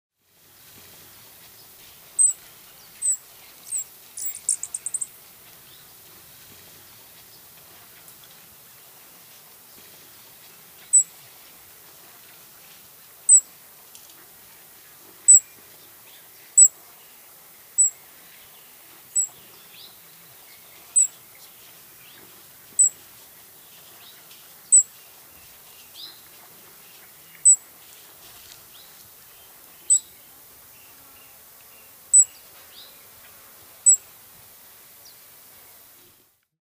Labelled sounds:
Costa's Hummingbird (Calypte costae)
- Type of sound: begging call, call
- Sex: female
- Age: juvenile
- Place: Agua Caliente C. P., San Diego, California, United States
- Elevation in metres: 400
- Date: 2015-04-04 09:53
- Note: high-pitched begging young out of nest, nearby mother called briefly